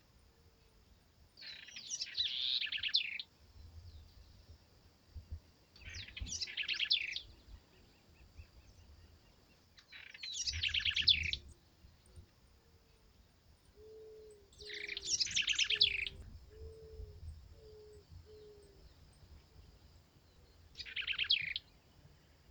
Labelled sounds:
House Wren (Troglodytes aedon)
- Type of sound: song
- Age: adult
- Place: Colón, Departamento Colón, Entre Ríos, Argentina
- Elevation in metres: 10
- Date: 2019-09-29 15:00